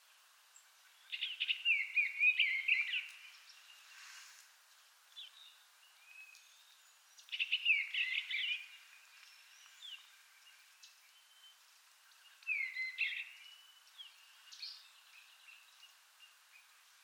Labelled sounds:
Eastern Bluebird (Sialia sialis)
- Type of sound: song